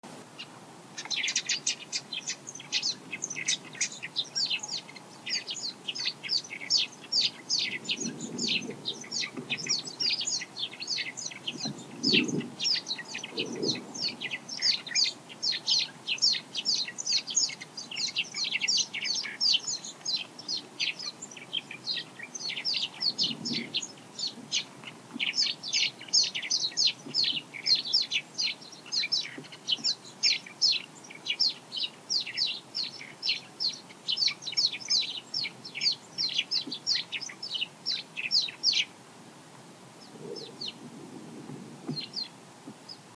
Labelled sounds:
Eurasian Tree Sparrow (Passer montanus)
- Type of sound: call, song
- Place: Augsburg, Siebenbrunn, wagu.wis, Germany
- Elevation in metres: 500
- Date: 2017-04-23 17:00